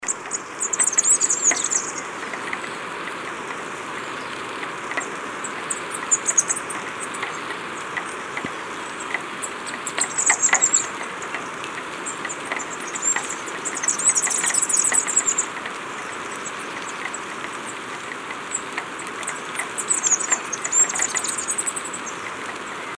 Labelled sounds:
Masked Flowerpiercer (Diglossa cyanea)
- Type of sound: song
- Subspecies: cyanea
- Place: Chimborazo: Oregán, Ecuador
- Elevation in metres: 3200
- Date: 1993-02-09 07:00